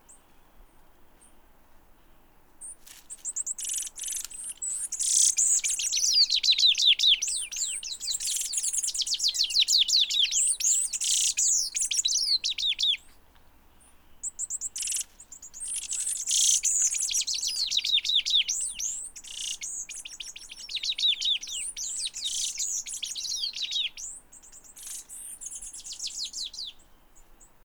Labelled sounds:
Cuzco Brushfinch (Atlapetes canigenis)
- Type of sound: call